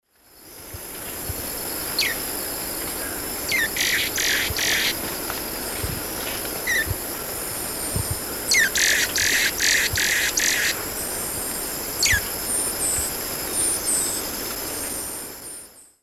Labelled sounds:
Ecuadorian Piedtail (Phlogophilus hemileucurus)
- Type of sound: alarm call
- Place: Napo: 3 km NW Guagua Sumaco, Ecuador
- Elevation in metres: 1260
- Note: Moore et al. 2013: Bird Sounds of Ecuador DVD. Perched bird